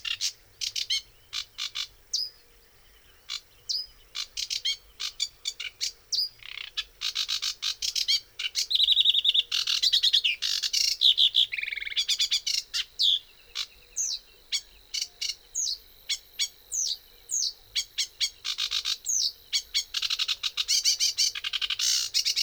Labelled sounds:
Sedge Warbler (Acrocephalus schoenobaenus)
- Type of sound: song